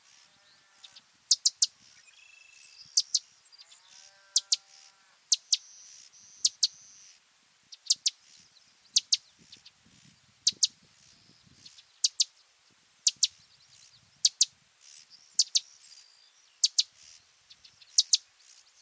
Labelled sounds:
Sedge Wren (Cistothorus stellaris)
- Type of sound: call